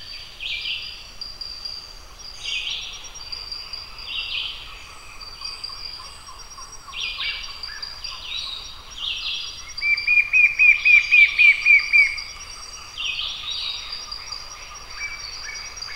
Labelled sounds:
Fringe-backed Fire-eye (Pyriglena atra)
- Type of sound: song